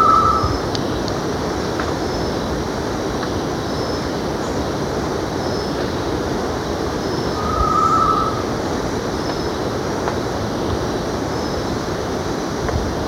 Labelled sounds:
Grey Tinamou (Tinamus tao)
- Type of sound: female song